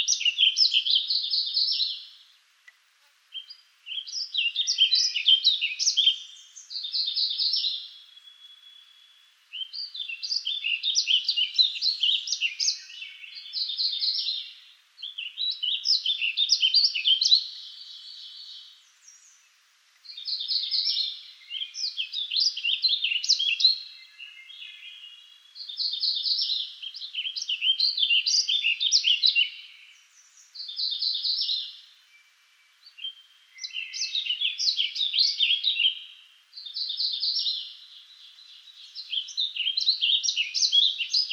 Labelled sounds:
Warbling Vireo (Vireo gilvus)
- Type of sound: song